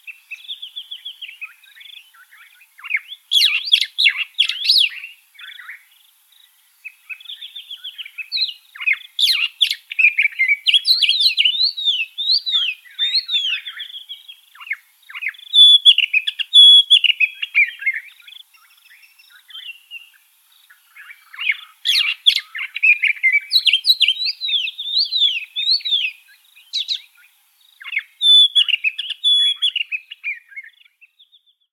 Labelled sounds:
White-throated Robin-Chat (Cossypha humeralis)
- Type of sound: song